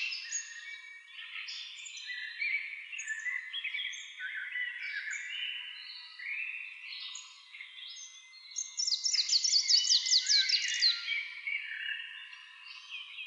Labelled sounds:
Greenish Warbler (Phylloscopus trochiloides)
- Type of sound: song